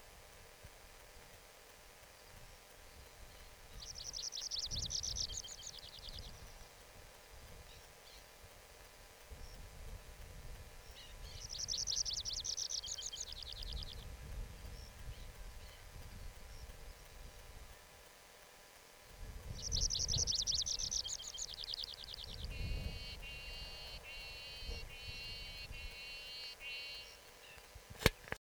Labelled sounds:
Ochre-breasted Pipit (Anthus nattereri)
- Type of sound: song